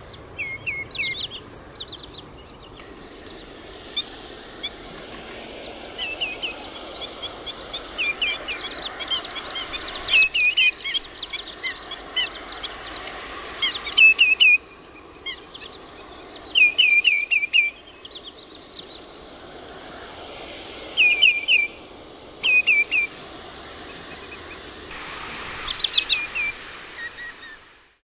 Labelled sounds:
Common Greenshank (Tringa nebularia)